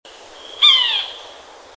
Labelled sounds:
Yellow-bellied Sapsucker (Sphyrapicus varius)
- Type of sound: call
- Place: Congaree NP, SC, United States
- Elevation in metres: 30
- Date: 2004-11-30